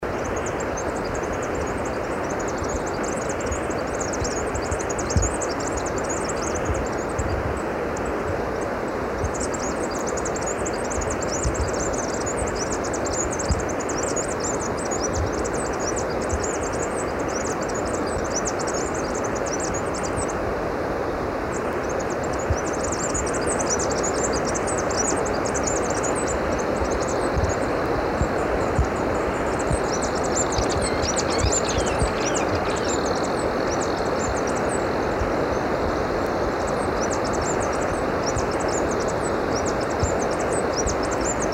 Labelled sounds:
Blue-backed Conebill (Conirostrum sitticolor)
- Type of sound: song
- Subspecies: sitticolor
- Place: Carchi: Páramo El Angel 3 km SE El Moran, Ecuador
- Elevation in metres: 3600
- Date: 1996-05-25 17:25